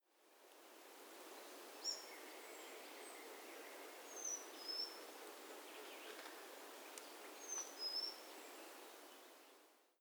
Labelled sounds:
Collared Flycatcher (Ficedula albicollis)
- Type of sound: call
- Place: ROD Browarnik (near Tychy), Tychy, śląskie, Poland
- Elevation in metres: 260
- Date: 2020-05-13 17:15